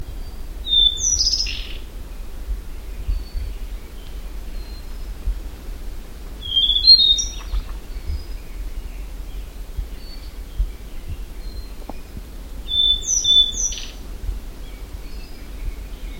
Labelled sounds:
Chinese Shortwing (Brachypteryx sinensis)
- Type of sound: song
- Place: Hunan province, Ba Da Gong Shan, China
- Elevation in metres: 1800
- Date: 2010-06-04